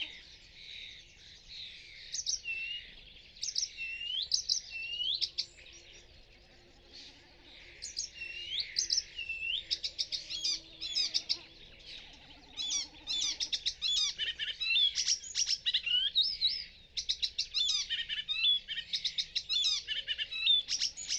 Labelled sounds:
Icterine Warbler (Hippolais icterina)
- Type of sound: song